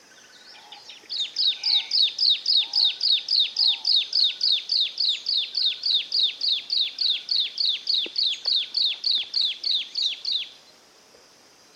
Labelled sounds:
Red-winged Prinia (Prinia erythroptera)
- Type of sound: song
- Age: adult
- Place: Dzalamyama - s of lodge nr dambo, Central Region, Malawi
- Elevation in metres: 1200
- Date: 2019-11-09 07:00
- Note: A series of strident whistles given by a bird in rank grass in a dambo in miombo woodland. Typically it would call like this once every few minutes